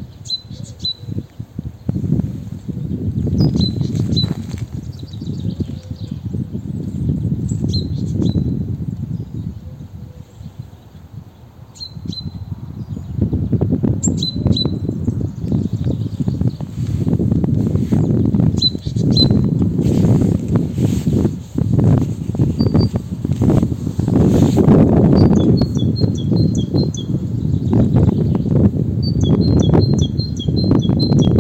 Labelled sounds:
Great Tit (Parus major)
- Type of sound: call